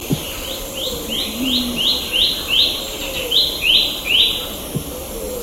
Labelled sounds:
Black-browed Triller (Lalage atrovirens)
- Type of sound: song
- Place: Waropen Atas, Papua, Indonesia
- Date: 2007-05-08 08:00